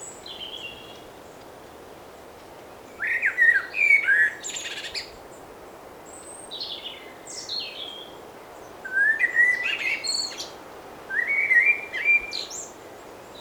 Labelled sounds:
Common Blackbird (Turdus merula)
- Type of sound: song